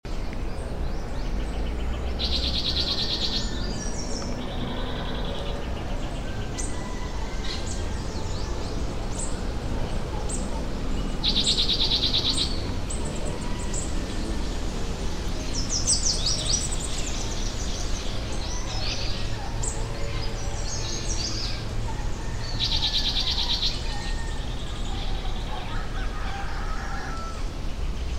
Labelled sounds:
San Andres Vireo (Vireo caribaeus)
- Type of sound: song
- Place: Big Pond, San Andres isla, Colombia
- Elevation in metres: 50
- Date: 2016-04-20 08:30